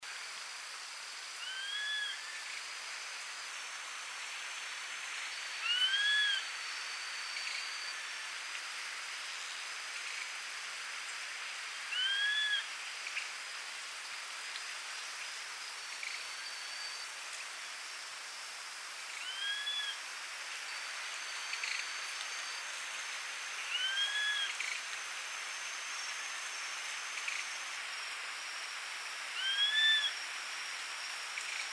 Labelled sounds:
Dusky-capped Flycatcher (Myiarchus tuberculifer)